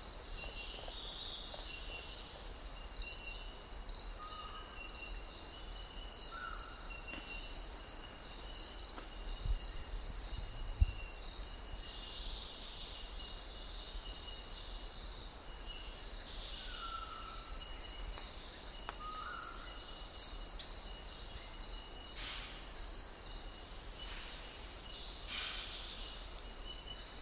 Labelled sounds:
Sao Tome Shorttail (Motacilla bocagii)
- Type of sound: song